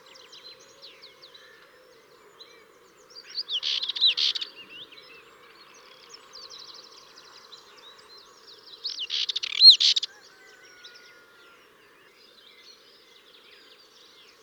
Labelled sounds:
Dartford Warbler (Curruca undata)
- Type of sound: song